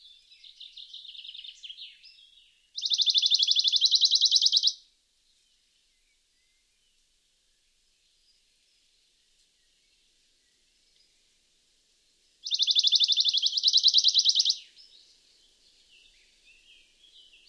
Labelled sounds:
Western Bonelli's Warbler (Phylloscopus bonelli)
- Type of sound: song